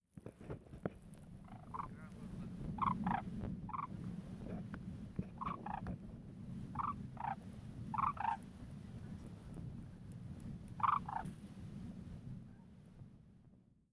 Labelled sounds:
White-naped Crane (Antigone vipio)
- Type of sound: call
- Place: Jiujiang Shi, Jiangxi Sheng, China
- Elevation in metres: 10
- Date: 2017-02-21 15:30